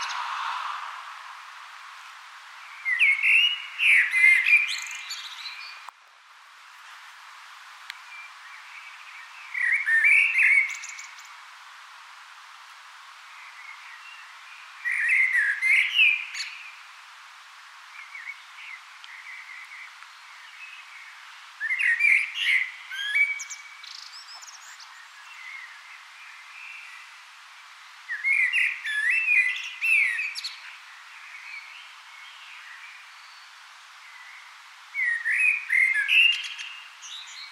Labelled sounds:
Common Blackbird (Turdus merula)
- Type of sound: song